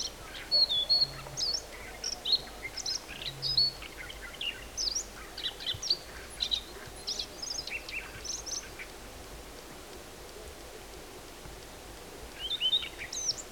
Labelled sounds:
Siberian Rubythroat (Calliope calliope)
- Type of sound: song